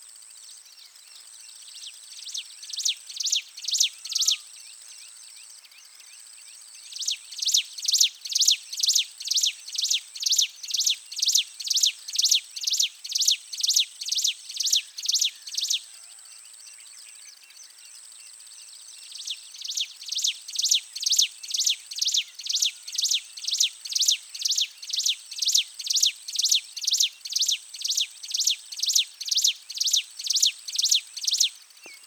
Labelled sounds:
Jungle Prinia (Prinia sylvatica)
- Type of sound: song